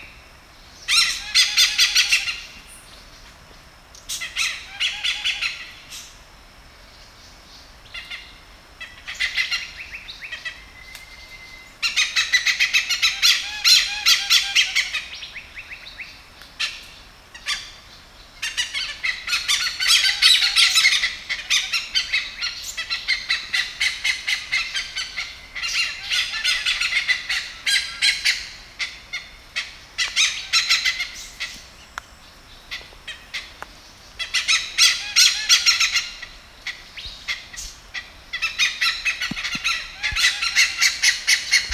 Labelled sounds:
Oriental Pied Hornbill (Anthracoceros albirostris)